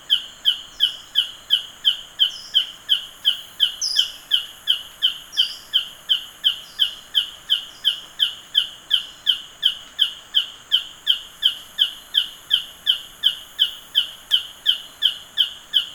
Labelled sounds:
Choco Tapaculo (Scytalopus chocoensis)
- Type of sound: song